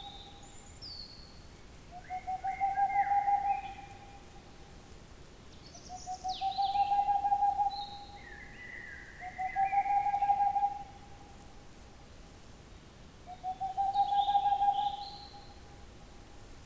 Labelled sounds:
Boreal Owl (Aegolius funereus)
- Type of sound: song